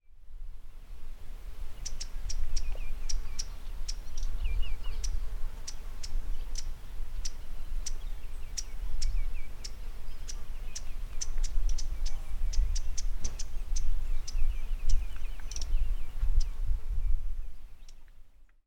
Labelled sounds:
Cetti's Warbler (Cettia cetti)
- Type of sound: call
- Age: adult
- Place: Shirvan National Park - watchtower, Azerbaijan
- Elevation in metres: -30
- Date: 2022-10-21 13:00
- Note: Calls from bird in dry, weedy scrub near viewpoint